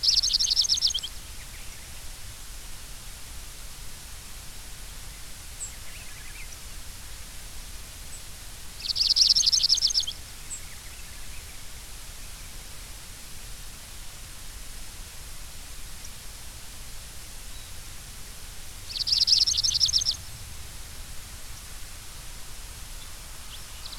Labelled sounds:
Ochre-breasted Pipit (Anthus nattereri)
- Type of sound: song